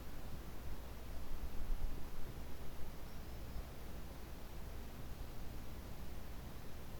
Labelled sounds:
Common Sandpiper (Actitis hypoleucos)
- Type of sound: nocturnal flight call
- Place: Clevedon, North Somerset, England, United Kingdom
- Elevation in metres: 10
- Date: 2020-07-17 01:34